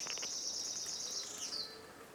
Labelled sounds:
Usambara Double-collared Sunbird (Cinnyris usambaricus)
- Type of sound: song
- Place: Wumingu (near Wundanyi), Wundanyi, Taita-Taveta County, Kenya
- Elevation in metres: 1800
- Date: 2023-08-22 08:00
- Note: Only the end of the song